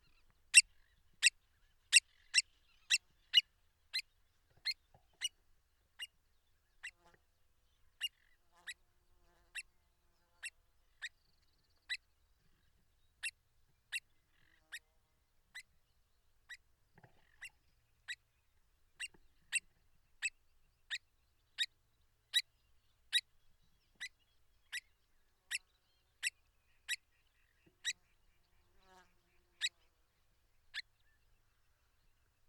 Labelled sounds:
American Oystercatcher (Haematopus palliatus)
- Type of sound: alarm call
- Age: adult
- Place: Paredones, Ahome, Sinaloa, Mexico
- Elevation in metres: 0
- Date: 2020-07-01 09:00
- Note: wildtronics mono. amplified tascam Dr05